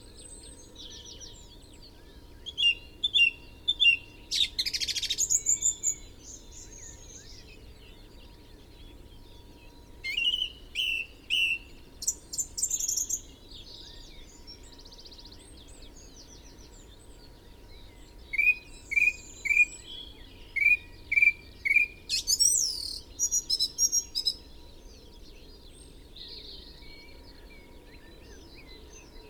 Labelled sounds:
Song Thrush (Turdus philomelos)
- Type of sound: song